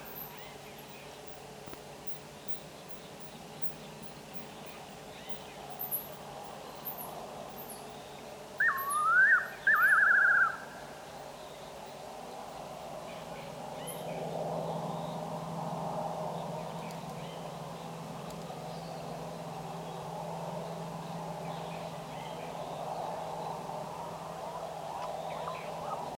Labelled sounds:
Fiery-necked Nightjar (Caprimulgus pectoralis)
- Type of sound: call